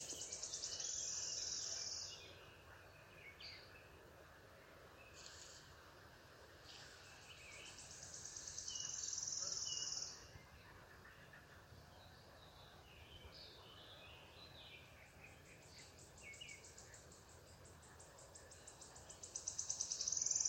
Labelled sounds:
Wood Warbler (Phylloscopus sibilatrix)
- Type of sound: song
- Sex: male
- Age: adult
- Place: Stockholm, Stockholm Municipality, Stockholm County, Sweden
- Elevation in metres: 0
- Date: 2023-05-26 06:30